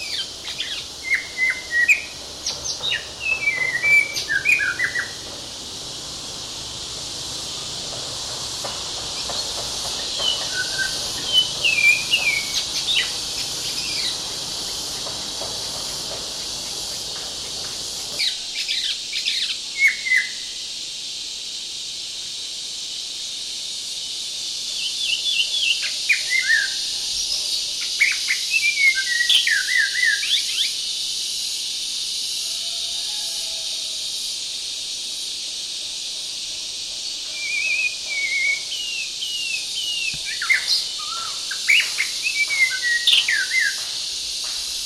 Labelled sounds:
White-vented Shama (Copsychus niger)